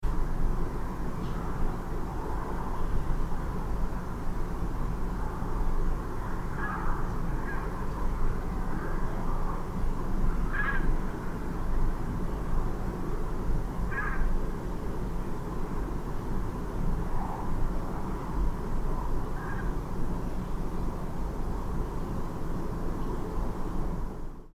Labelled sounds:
Taiga Bean Goose (Anser fabalis)
- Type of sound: nocturnal flight call
- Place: Pihlajamäki, Helsinki, Uusimaa, Finland
- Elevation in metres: 40
- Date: 2024-03-02 01:12